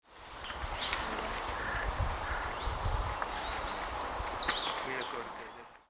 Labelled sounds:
Eurasian Treecreeper (Certhia familiaris)
- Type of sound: song
- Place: Vanhankaupunginlahti, Helsinki, Uusimaa, Finland
- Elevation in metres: 10
- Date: 2016-03-06 10:23